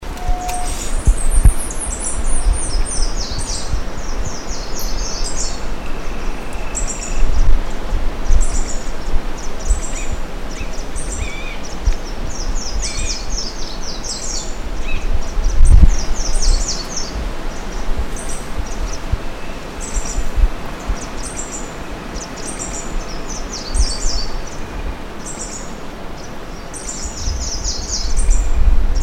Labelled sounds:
Slate-throated Whitestart (Myioborus miniatus)
- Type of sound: song
- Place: Soata (Reserva de Aves para Amazilia castaneiventris y Macroagelaius), Colombia
- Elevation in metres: 1800
- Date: 2006-01-20 09:44